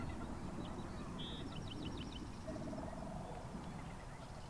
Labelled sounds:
Lesser Nighthawk (Chordeiles acutipennis)
- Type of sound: call
- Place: San Gabriel River, Duarte, Los Angeles County, California, United States
- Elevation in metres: 200
- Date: 2013-05-18 20:03
- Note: Lesser nighthawk flight calls and trilling, both produced while the bird was in flight. Recorded in the San Gabriel River wash at dusk. The birds were on the east side of the wash. The birds quickly flew too far away to record them, so I got only a few seconds of the vocalizations on the recording. Habitat: dry river wash with scrub, Mexican elderberry, mulefat, etc. Modifications to the file: cropped and amplified by a factor of two. Recording equipment: Olympus LS-10S and a Sennheiser MKE-400 short shotgun microphone